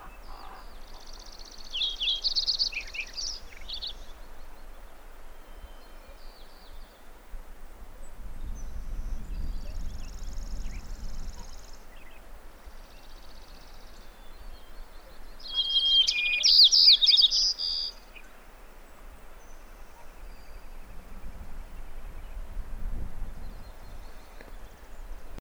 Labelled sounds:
White-crowned Sparrow (Zonotrichia leucophrys)
- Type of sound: song